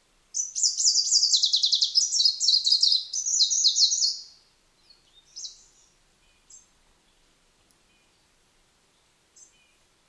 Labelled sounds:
Greenish Warbler (Phylloscopus trochiloides)
- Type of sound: song